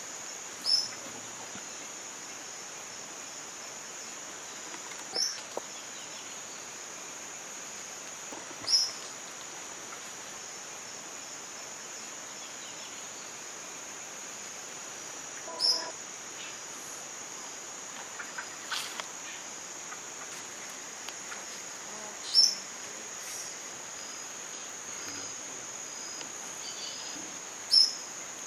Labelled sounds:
Yellow-olive Flatbill (Tolmomyias sulphurescens)
- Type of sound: call
- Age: adult
- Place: Monte Alegre Rio Paranã-Comunidade Sucuri-Bocão, Brazil
- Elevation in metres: 340
- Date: 2023-04-11 8:41
- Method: in the hand